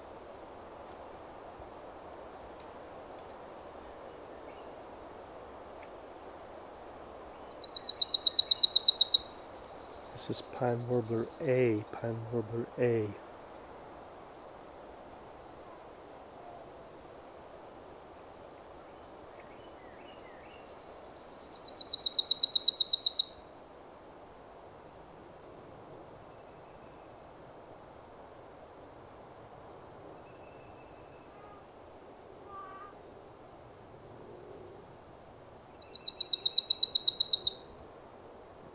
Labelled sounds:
Pine Warbler (Setophaga pinus)
- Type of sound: song